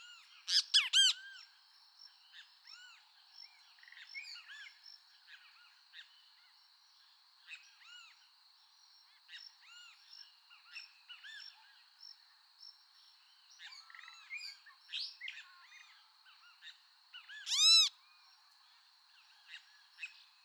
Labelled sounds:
Great Kiskadee (Pitangus sulphuratus)